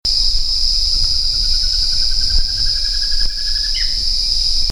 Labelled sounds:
Greyish Mourner (Rhytipterna simplex)
- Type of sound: song
- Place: Explorer's Inn, Tambopata, Peru
- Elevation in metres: 200
- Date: 2003-09-24 8:00